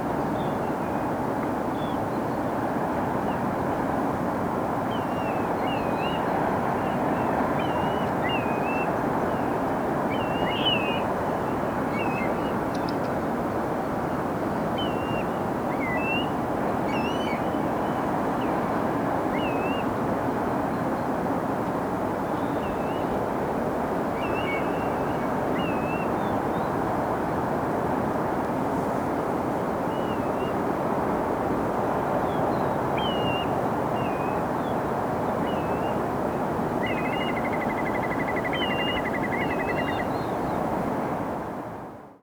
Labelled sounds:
Grey Plover (Pluvialis squatarola)
- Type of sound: call